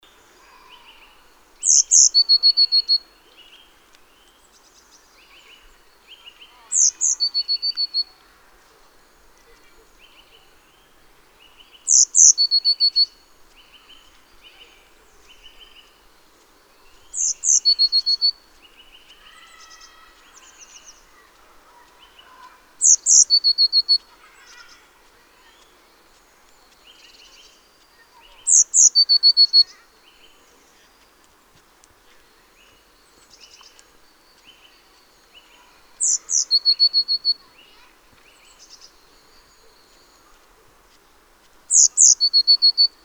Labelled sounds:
Eurasian Blue Tit (Cyanistes caeruleus)
- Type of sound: song
- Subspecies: caeruleus
- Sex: male
- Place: Warszawa (near Warsaw), Warszawa, Mazowieckie, Poland
- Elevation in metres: 100
- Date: 2013-02-23 14:30
- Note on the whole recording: usual song